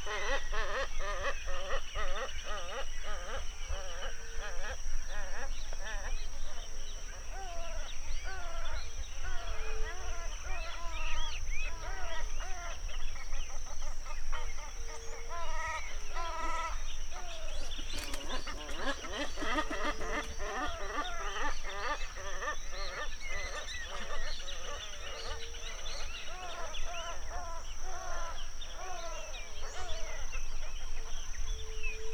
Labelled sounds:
Orinoco Goose (Neochen jubata)
- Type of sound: alarm call